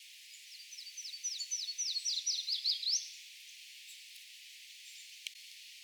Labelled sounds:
Yellow-throated Warbler (Setophaga dominica)
- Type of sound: song
- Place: North Carolina (near Manns Harbor), Dare County, North Carolina, United States
- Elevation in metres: 30
- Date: 2017-04-03 09:00